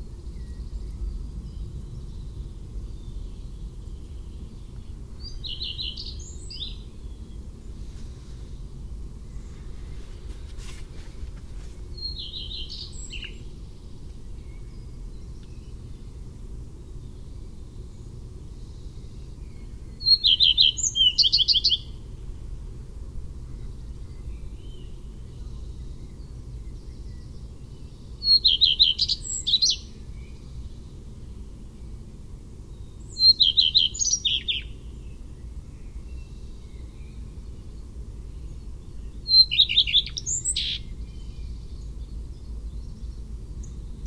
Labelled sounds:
Common Redstart (Phoenicurus phoenicurus)